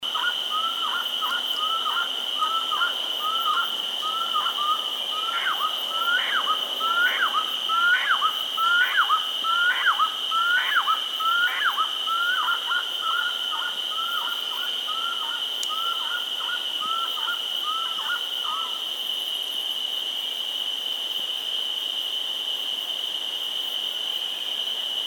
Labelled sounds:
Long-tailed Wood Partridge (Dendrortyx macroura)
- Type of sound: song
- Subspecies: oaxacae
- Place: 3.5 km southwest of San Miguel Suchixtepec, Oaxaca, Mexico
- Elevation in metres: 2340
- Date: 2009-03-22 18:49
- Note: Mystery 974 - ID confirmed by Dan Lane. Just after dusk in pine-oak forest on the Pacific slope of the Sierra Madre del Sur in southern Oaxaca. Not seen. First few seconds cut off